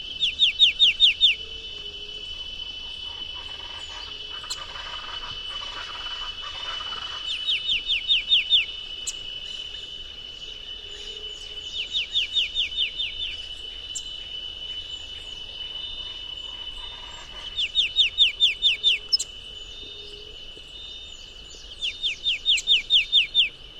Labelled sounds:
Golden Vireo (Vireo hypochryseus)
- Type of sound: song
- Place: Rancho las Trancas, Comala, Colima, Mexico
- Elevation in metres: 750
- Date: 2016-05-19 09:00